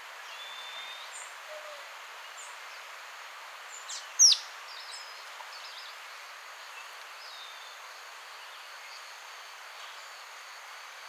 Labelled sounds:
Social Flycatcher (Myiozetetes similis)
- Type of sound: song